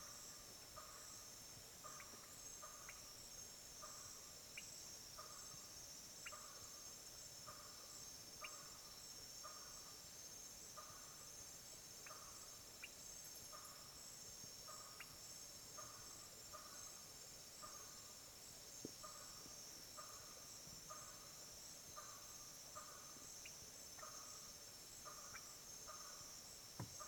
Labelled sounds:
Blackish Nightjar (Nyctipolus nigrescens)
- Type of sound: call
- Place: Km12, Piste de la Crique Dardanelles, Mana, French Guiana
- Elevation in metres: 80
- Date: 2012-12-26 22:47